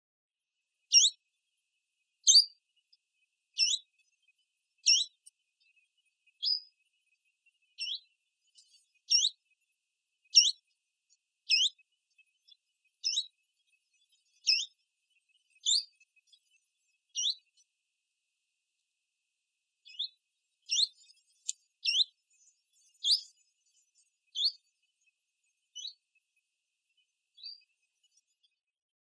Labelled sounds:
Pallas's Leaf Warbler (Phylloscopus proregulus)
- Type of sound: call
- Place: Laapersbos, Netherlands
- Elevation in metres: 5
- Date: 2010-01-07 16:45
- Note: possibly two individuals calling both